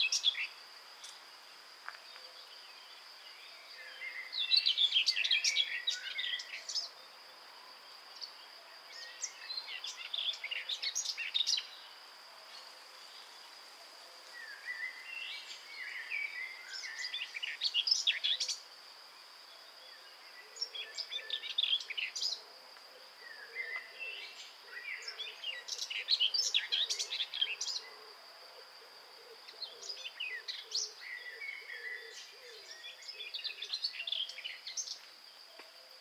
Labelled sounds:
Common Whitethroat (Curruca communis)
- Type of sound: song